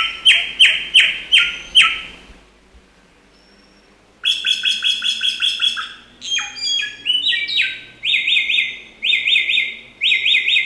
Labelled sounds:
Bare-throated Whistler (Pachycephala nudigula)
- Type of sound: song